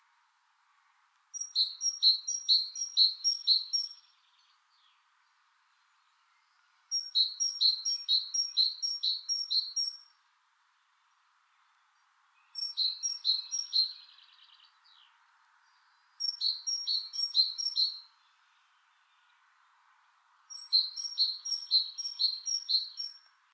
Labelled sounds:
Great Tit (Parus major)
- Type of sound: song
- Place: Oder-Spree (near Storkow), Brandenburg, Germany
- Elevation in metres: 40
- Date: 2022-06-08 04:52